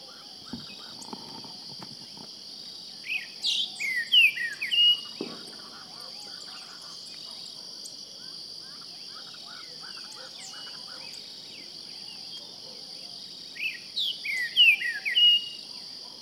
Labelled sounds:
Streaked Saltator (Saltator striatipectus)
- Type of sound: song